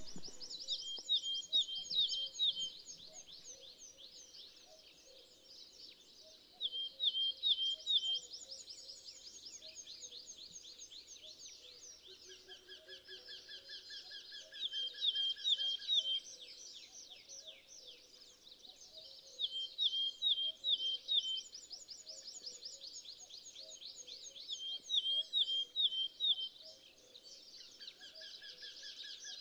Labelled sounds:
Willow Tit (Poecile montanus)
- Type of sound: song